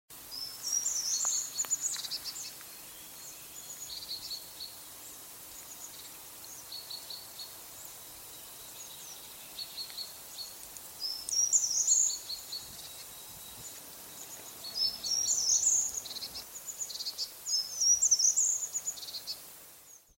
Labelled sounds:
Short-toed Treecreeper (Certhia brachydactyla)
- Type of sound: song
- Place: Heiligenberg (Heidelberg), Karlsruhe, Baden-Württemberg, Germany
- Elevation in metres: 440
- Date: 2021-03-30 10:24